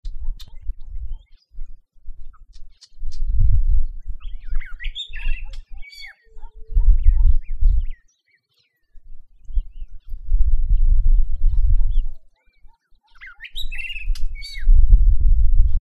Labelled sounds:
Blue Mockingbird (Melanotis caerulescens)
- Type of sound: song
- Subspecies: caerulescens
- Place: Monte Alban, Oaxaca, Mexico
- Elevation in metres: 1900
- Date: 2008-03-15 10:30